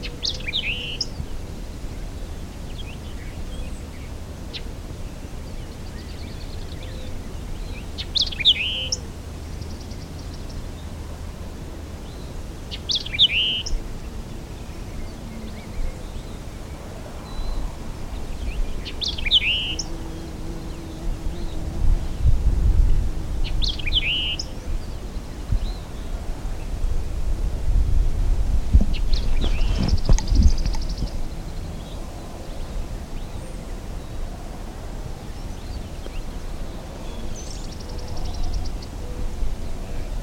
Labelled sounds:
White-eyed Vireo (Vireo griseus)
- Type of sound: song